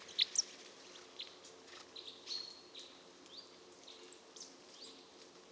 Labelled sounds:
Marsh Tit (Poecile palustris)
- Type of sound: flight call
- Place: Gambaiseuil, Yvelines, Île-de-France, France
- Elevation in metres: 150
- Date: 2021-10-10 08:30